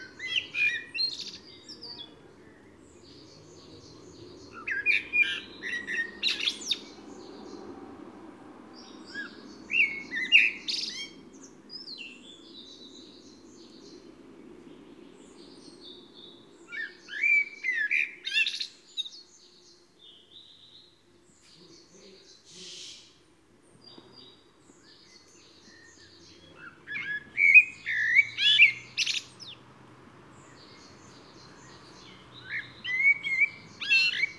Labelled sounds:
Common Blackbird (Turdus merula)
- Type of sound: song